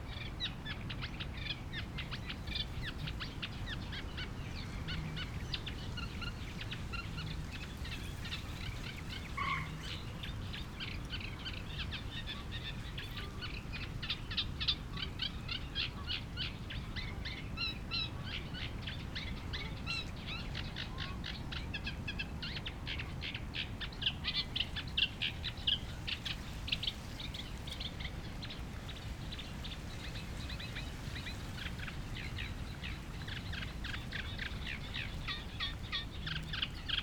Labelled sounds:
Eurasian Reed Warbler (Acrocephalus scirpaceus)
- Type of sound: song